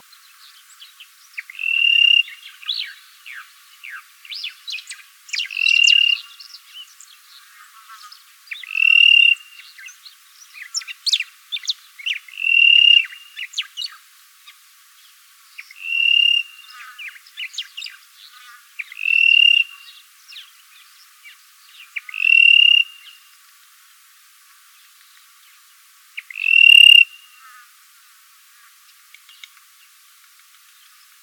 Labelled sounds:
Brubru (Nilaus afer)
- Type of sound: call
- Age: adult
- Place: JB Marks Local Municipality (near Buffelsvallei), Southern DC, North West, South Africa
- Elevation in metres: 1400
- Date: 2021-01-10 16:30